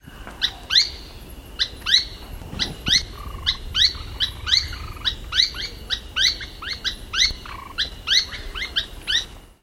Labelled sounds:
Azara's Spinetail (Synallaxis azarae)
- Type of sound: song
- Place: Azulita area Merida, Venezuela
- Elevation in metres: 2500